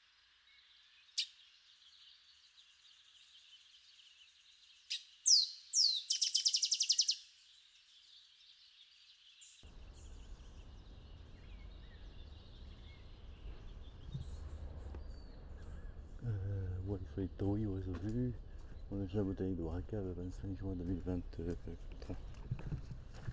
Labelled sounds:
White-throated Towhee (Melozone albicollis)
- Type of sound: dawn song